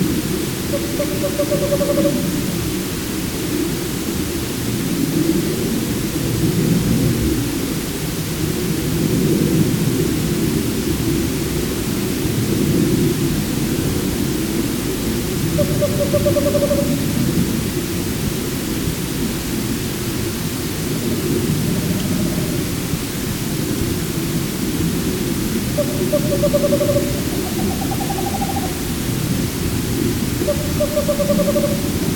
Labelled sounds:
Western Screech Owl (Megascops kennicottii)
- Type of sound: call
- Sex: female, male
- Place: San Olene Canyon, San Gabriel Mountains, Los Angeles County, California, United States
- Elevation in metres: 850
- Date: 2018-01-27 17:43
- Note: Male-female duet. Recorded in a thicky-forested canyon with canyon and coast live oak, bigleaf maple, California bay, madrone, and bigcone Douglas-fir. Equipment: Sony PCM-M10 recorder and a Sennheiser ME62 with a 22 inch parabolic dish. Edits to the file: trimmed and normalized to -3 dB. Noise from a passing plane is also audible